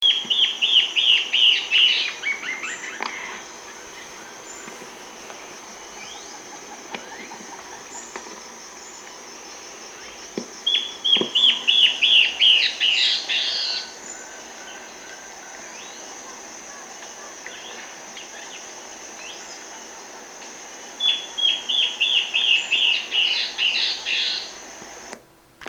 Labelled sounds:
Peruvian Warbling Antbird (Hypocnemis peruviana)
- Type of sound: song
- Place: El Pincho zamora Chinchipe, Ecuador
- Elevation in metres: 850
- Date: 2001-05-30 09:00